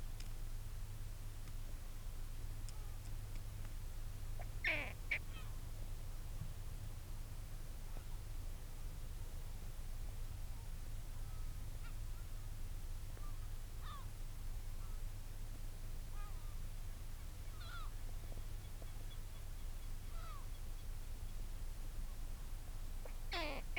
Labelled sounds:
European Storm Petrel (Hydrobates pelagicus)